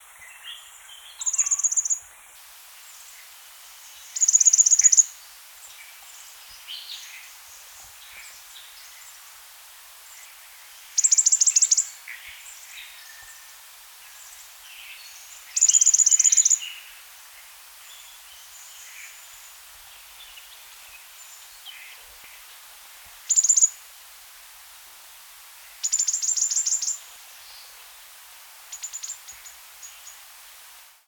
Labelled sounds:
Buff-rumped Thornbill (Acanthiza reguloides)
- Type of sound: call
- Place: Nangar National Park, New South Wales, Australia
- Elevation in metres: 460
- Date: 2017-04-16 08:30
- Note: Typical call. Party of three birds feeding. Applied some noise reduction to first 3 seconds